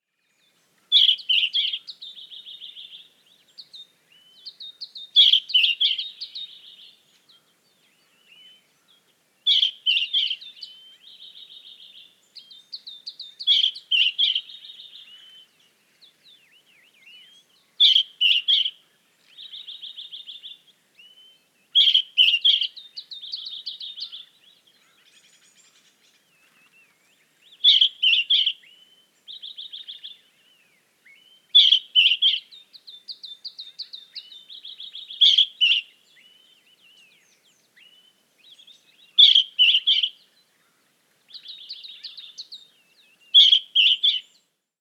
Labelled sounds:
Himalayan Bluetail (Tarsiger rufilatus)
- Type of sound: song
- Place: near Laurebina Yak, Gosiankunda trail, Central Region, Nepal
- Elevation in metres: 3800
- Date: 2015-03-14 08:30